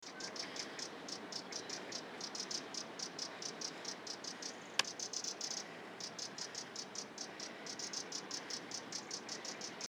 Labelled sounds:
Eurasian Wren (Troglodytes troglodytes)
- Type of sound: alarm call
- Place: Porthleven, Cornwall, England, United Kingdom
- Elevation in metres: 20
- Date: 2015-05-30 12:30
- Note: Alarm call in response to cat. Recorded by Rachael Fay using the ChirpOMatic iPhone app